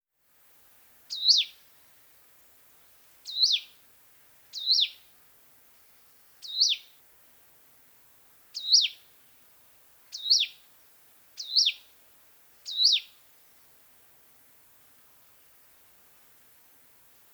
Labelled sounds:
Hutton's Vireo (Vireo huttoni)
- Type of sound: song
- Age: adult
- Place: Madera Canyon area, AZ, United States
- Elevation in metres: 1500
- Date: 2022-05-04 09:16